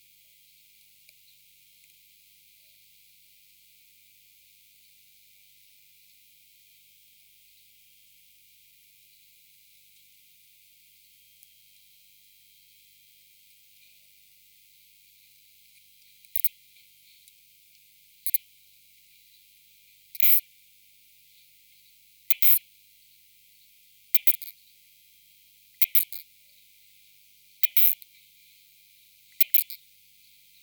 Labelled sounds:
Cyprian Plump Bush-cricket (Isophya mavromoustakisi)
- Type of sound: calling song